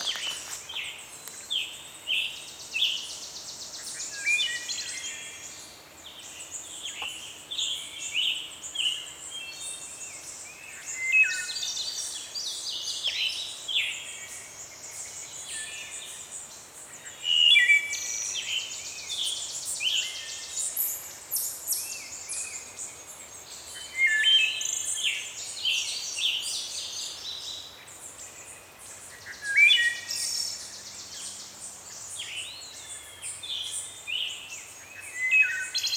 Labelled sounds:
Scarlet Tanager (Piranga olivacea)
- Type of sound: song
- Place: Lowell SGA, Kent County, Michigan, United States
- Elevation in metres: 240
- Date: 0201-07-11 07:36
- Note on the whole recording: Natural vocalization from a chorus of birds from parking area on a quiet morning. Grassy field and mixed forest